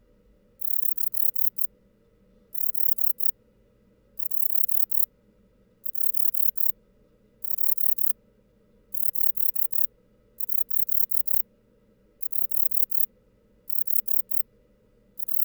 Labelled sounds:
Bicolorana bicolor
- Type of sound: calling song